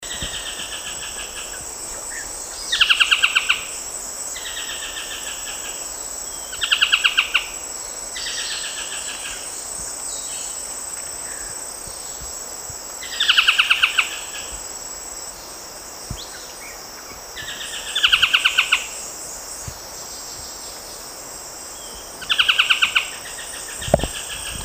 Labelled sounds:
Chiriqui Foliage-gleaner (Automolus exsertus)
- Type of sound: song
- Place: Bosque del Rio Tigre, Costa Rica
- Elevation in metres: 130
- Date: 2013-12-27 09:00